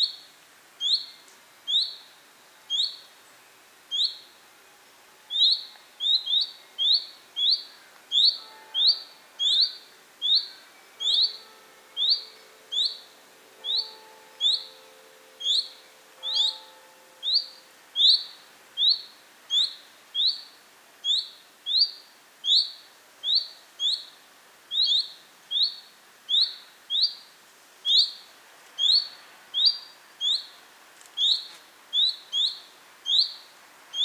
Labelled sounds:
Common Chiffchaff (Phylloscopus collybita)
- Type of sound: call